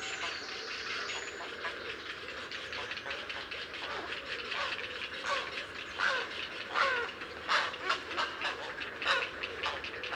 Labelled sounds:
Grey Heron (Ardea cinerea)
- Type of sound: call